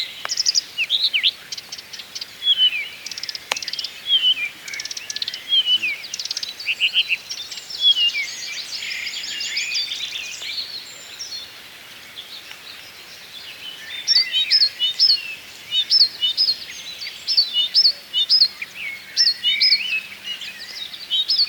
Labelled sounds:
Blyth's Reed Warbler (Acrocephalus dumetorum)
- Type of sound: song